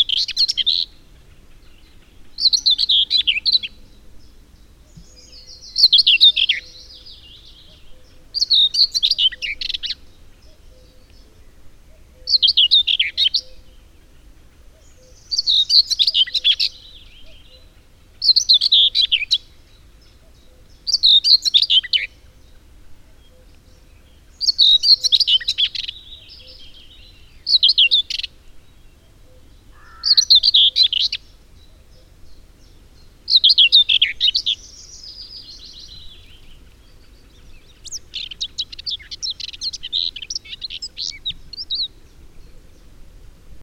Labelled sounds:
Common Whitethroat (Curruca communis)
- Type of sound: song